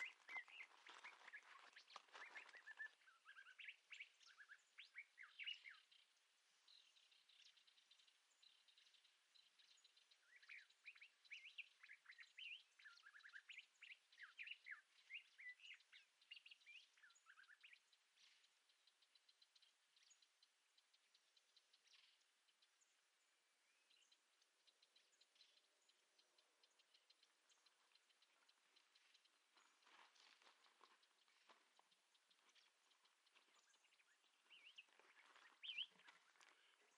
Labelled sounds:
Curve-billed Thrasher (Toxostoma curvirostre)
- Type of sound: song